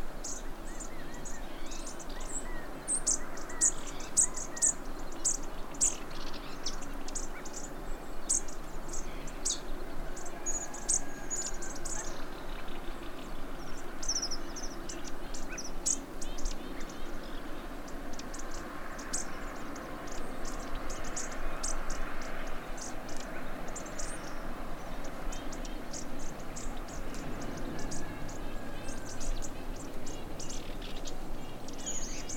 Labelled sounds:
American Bushtit (Psaltriparus minimus)
- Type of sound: call